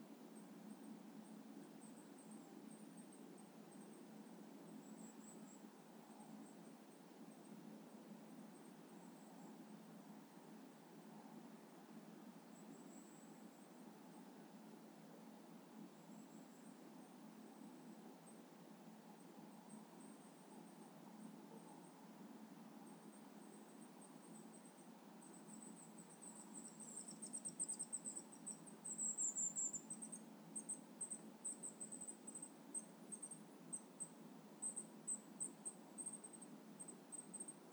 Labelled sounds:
Goldcrest (Regulus regulus)
- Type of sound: call